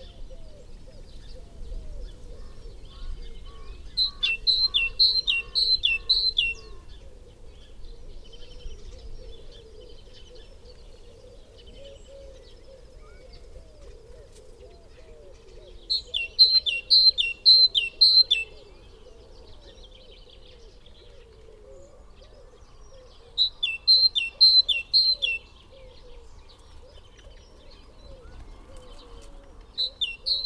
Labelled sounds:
Great Tit (Parus major)
- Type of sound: call